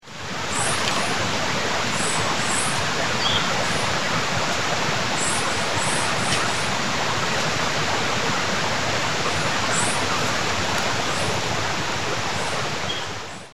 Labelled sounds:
Yellow-whiskered Bush Tanager (Chlorospingus parvirostris)
- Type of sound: call
- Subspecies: huallagae
- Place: Sendero de Interpretes Ambientales PNR Páramo de Miraflores, Garzón, Huila, Colombia
- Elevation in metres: 1900
- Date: 2016-05-14 02:00